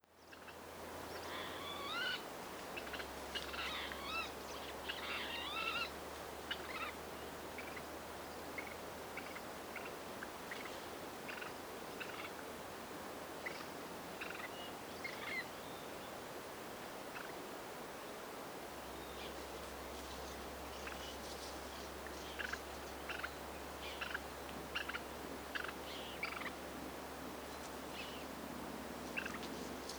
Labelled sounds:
Water Rail (Rallus aquaticus)
- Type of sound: alarm call, call
- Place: Aardlapalu, Kastre Rural Municipality, Tartu maakond, Estonia
- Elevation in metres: 30
- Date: 2022-08-08 07:00